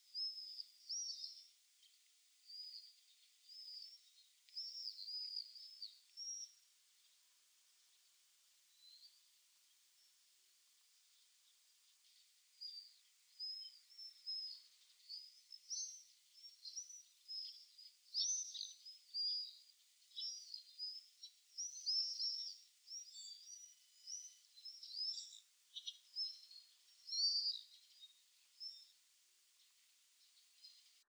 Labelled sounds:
Common Swift (Apus apus)